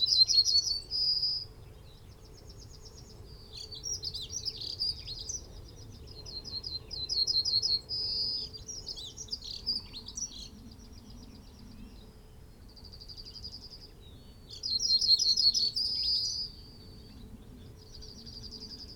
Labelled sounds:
Yellowhammer (Emberiza citrinella)
- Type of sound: song